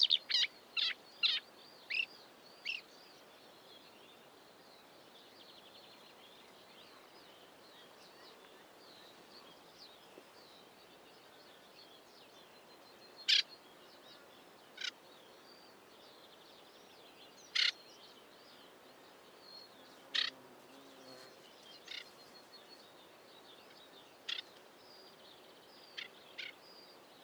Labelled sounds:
Marsh Warbler (Acrocephalus palustris)